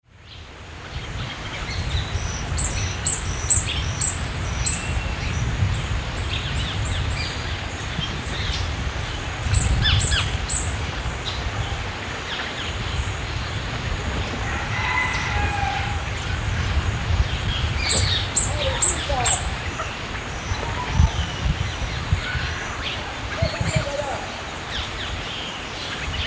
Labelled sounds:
Blue-chested Hummingbird (Polyerata amabilis)
- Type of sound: call
- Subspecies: amabilis
- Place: Esmeraldas: Humedal de Yalare, Ecuador
- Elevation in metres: 35
- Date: 2001-06-13 16:15